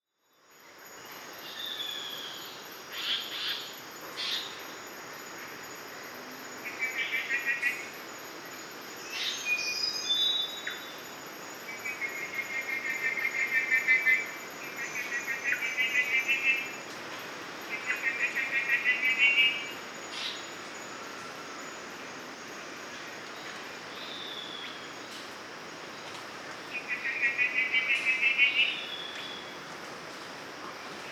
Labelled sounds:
Shining Flycatcher (Myiagra alecto)
- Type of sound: call, song
- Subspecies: chalybeocephala
- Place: near Marandan Weser, Batanta, Indonesia
- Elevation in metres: 30
- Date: 2019-08-24 08:00
- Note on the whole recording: Variety of calls/song